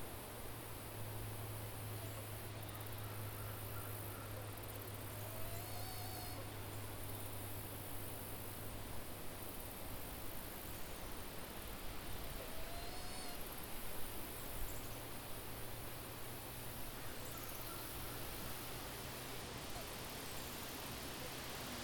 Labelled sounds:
Common Gallinule (Gallinula galeata)